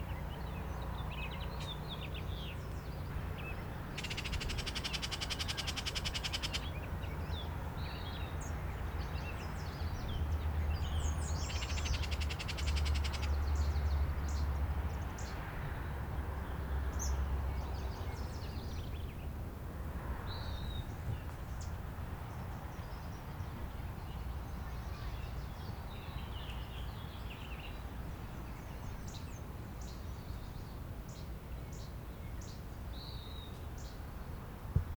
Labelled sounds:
Bullock's Oriole (Icterus bullockii)
- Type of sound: call